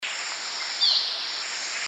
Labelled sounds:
Yellow-crested Tanager (Loriotus rufiventer)
- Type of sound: call
- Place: Igarapé Chandless-chá, Parque Estadual Chandless, Manuel Urbano, Acre, Brazil
- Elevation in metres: 200
- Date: 2008-02-22 9:41
- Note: DCB 608-2c